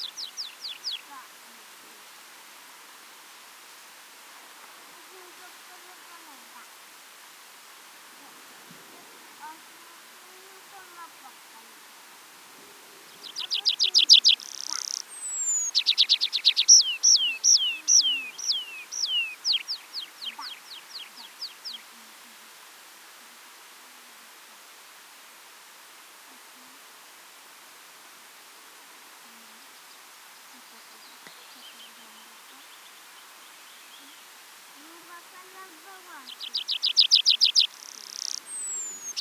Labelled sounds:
Tree Pipit (Anthus trivialis)